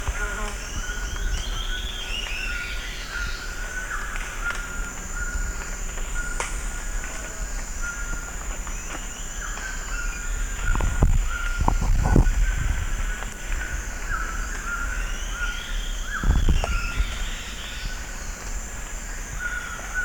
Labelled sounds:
Rufous-throated Antbird (Gymnopithys rufigula)
- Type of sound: song?
- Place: La Barquilla de Fresa Lodge, Las Claritas, Bolivar, Venezuela
- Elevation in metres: 150
- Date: 1994-07-12